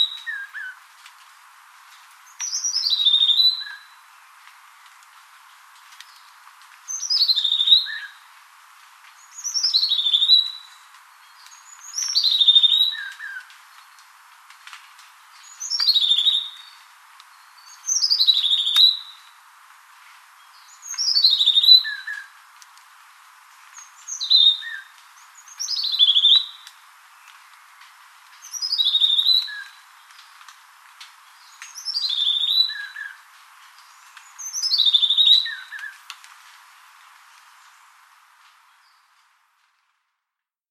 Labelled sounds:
White-breasted Wood Wren (Henicorhina leucosticta)
- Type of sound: song